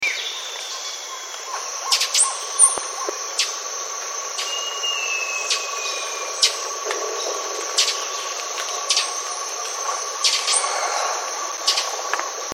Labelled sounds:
Fulvous-crested Tanager (Tachyphonus surinamus)
- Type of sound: call
- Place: Presidente Figueiredo, Amazonas, Brazil
- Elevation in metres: 50
- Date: 2010-07-25 09:25
- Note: 4-5 indiv